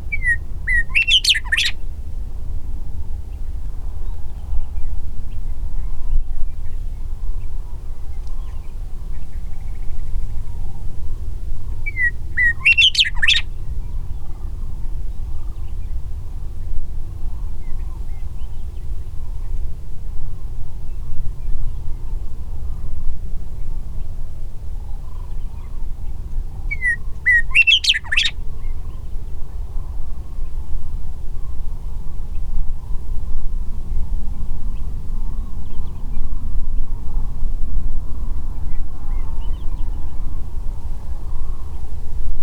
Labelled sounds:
Western Meadowlark (Sturnella neglecta)
- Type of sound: song